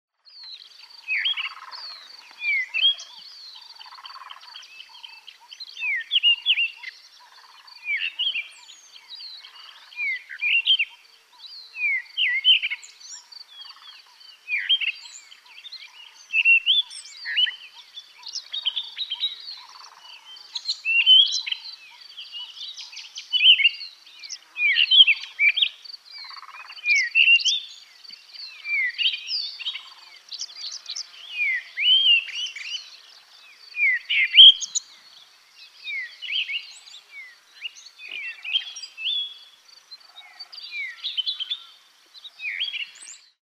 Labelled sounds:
Cape Robin-Chat (Cossypha caffra)
- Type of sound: song
- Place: South of Swellendam, Western Cape, South Africa
- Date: 2017-09-28 17:00